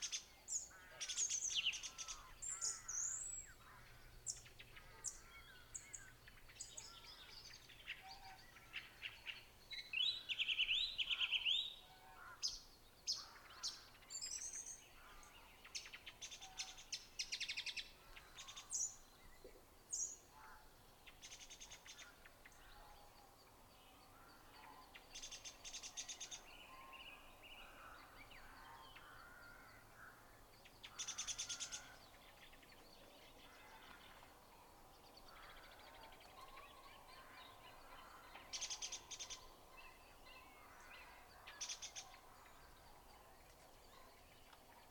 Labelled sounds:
Song Thrush (Turdus philomelos)